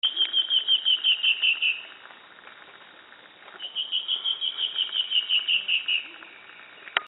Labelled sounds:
Black-faced Antbird (Myrmoborus myotherinus)
- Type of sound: song
- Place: Ome Ecological Station, Purite River, Amazonas dep. 70 Km N of Leticia, Colombia
- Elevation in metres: 110
- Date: 2009-08-03 06:00
- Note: Common in this location